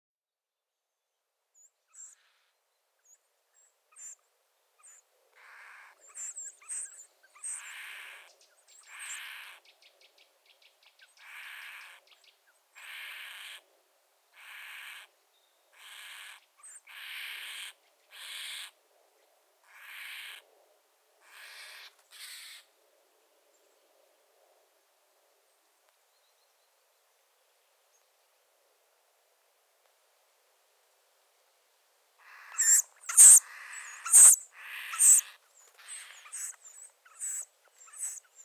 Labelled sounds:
Eurasian Hoopoe (Upupa epops)
- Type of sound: alarm call, begging call
- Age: adult, juvenile
- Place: Planken Wambuis, Ede, Netherlands
- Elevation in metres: 30
- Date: 2023-06-28 12:51
- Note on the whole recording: location is not exact... a random point. To prevent disturbance